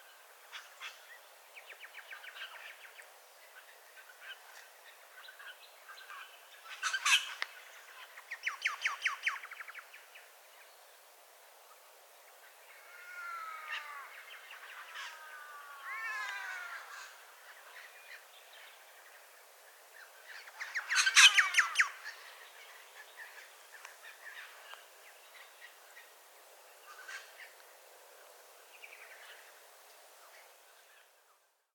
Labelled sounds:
Red Wattlebird (Anthochaera carunculata)
- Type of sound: call